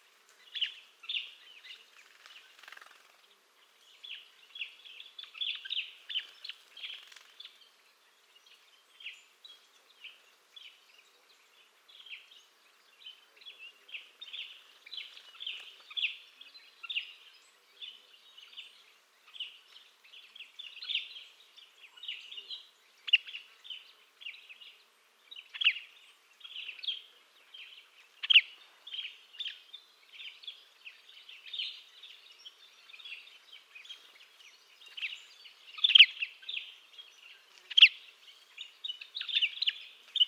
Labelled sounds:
Grey Silky-flycatcher (Ptiliogonys cinereus)
- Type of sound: call